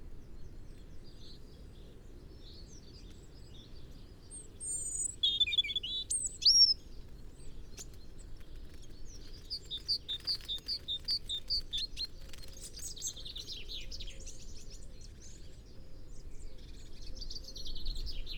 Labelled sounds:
European Robin (Erithacus rubecula)
- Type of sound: song